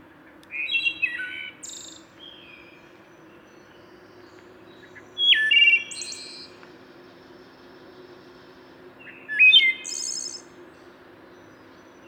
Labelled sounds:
Wood Thrush (Hylocichla mustelina)
- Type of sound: song
- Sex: male
- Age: adult
- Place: Cow Path Lane, Hollis, Hillsborough County, New Hampshire, United States
- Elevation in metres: 90
- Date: 2021-05-19 05:40